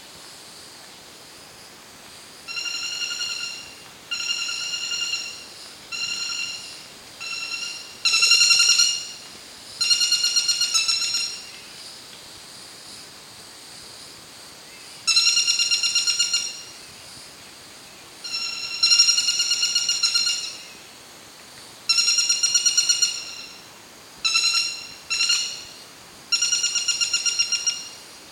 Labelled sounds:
Greater Flameback (Chrysocolaptes guttacristatus)
- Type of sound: call